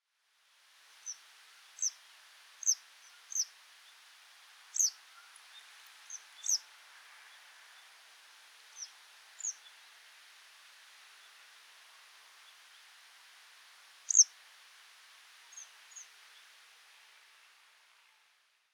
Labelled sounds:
Eastern Yellow Wagtail (Motacilla tschutschensis)
- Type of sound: call
- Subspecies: macronyx
- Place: Ban Hat Kanxa (Mekong), Vientiane Prefecture, Laos
- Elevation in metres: 160
- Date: 2022-02-07 07:30
- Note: Presumably ssp. macronyx